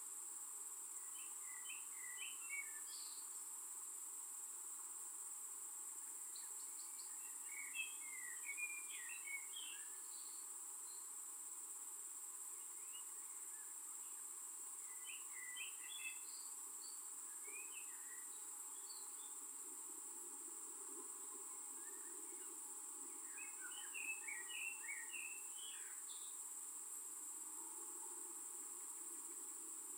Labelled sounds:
Common Blackbird (Turdus merula)
- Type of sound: song